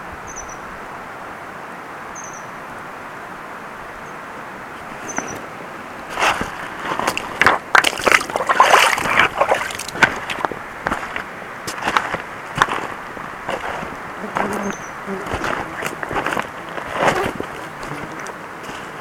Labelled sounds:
Siberian Accentor (Prunella montanella)
- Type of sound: call